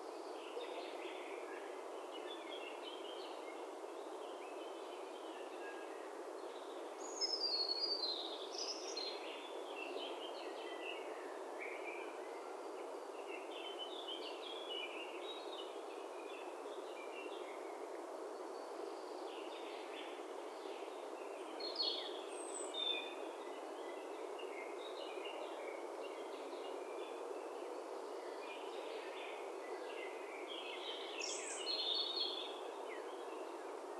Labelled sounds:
European Robin (Erithacus rubecula)
- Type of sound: song